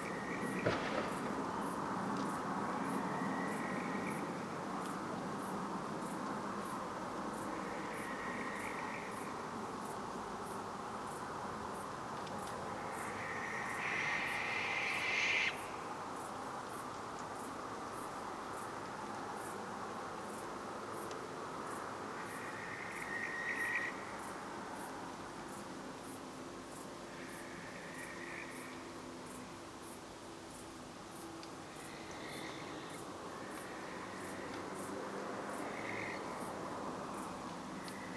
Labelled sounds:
Western Barn Owl (Tyto alba)
- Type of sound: flight call